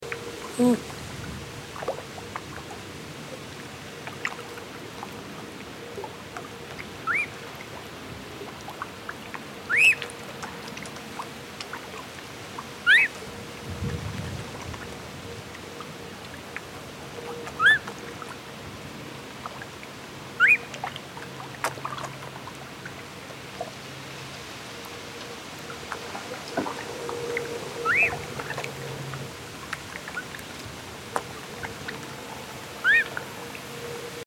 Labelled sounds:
Red-knobbed Coot (Fulica cristata)
- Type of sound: begging call, call
- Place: S'Albufera NP, Mallorca, Spain
- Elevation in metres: 0
- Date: 2019-08-10